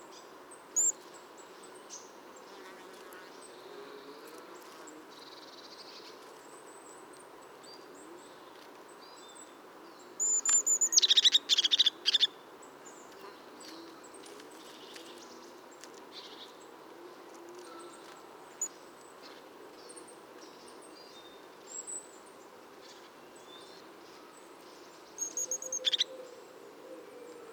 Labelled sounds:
European Crested Tit (Lophophanes cristatus)
- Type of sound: call